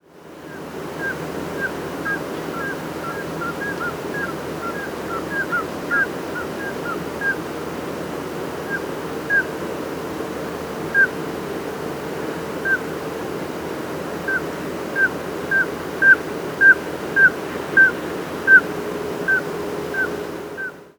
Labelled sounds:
Common Scoter (Melanitta nigra)
- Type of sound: nocturnal flight call
- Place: Nävekvarn, Nyköping Municipality, Södermanlands län, Sweden
- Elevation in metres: 40
- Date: 2022-04-26 02:00